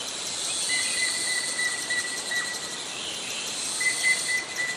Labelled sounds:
Grey-headed Woodpecker (Picus canus)
- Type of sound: call
- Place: Bardia National Park, Churia Hill, Nepal
- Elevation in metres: 700
- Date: 2015-05-15 16:30